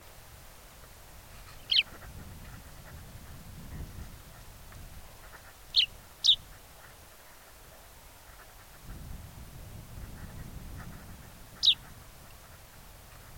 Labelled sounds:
Yellow-throated Sparrow (Gymnoris xanthocollis)
- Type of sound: call
- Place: Tal, Kutch, Gujarat, India
- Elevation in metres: 0
- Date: 2012-02-18 09:30
- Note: One in small bush on isolated rock in middle of extensive plains